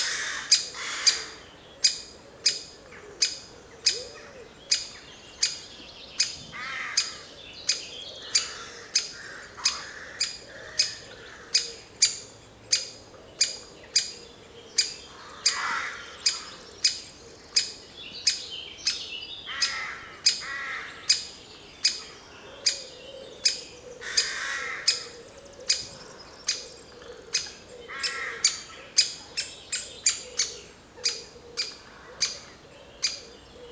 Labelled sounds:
Great Spotted Woodpecker (Dendrocopos major)